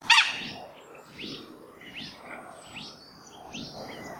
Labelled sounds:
Mandarin Duck (Aix galericulata)
- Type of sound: call
- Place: Monza, Provincia di Monza e della Brianza, Lombardia, Italy
- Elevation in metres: 160
- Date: 2018-10-17 09:30